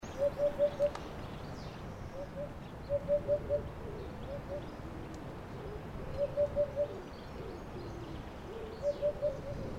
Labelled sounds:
Eurasian Hoopoe (Upupa epops)
- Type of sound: song
- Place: Timoneda d'Alfés, Lleida, Catalonia, Spain
- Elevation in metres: 200
- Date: 2009-03-22 10:30